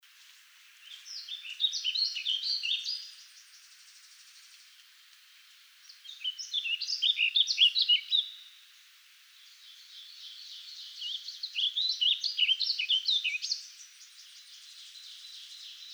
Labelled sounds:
Warbling Vireo (Vireo gilvus)
- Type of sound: song
- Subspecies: swainsoni
- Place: Luyben Mainline Access Road, Liard Highway, British Columbia, Canada
- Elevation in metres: 600
- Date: 2014-06-16 08:12
- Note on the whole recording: Individual No 4 recorded at this location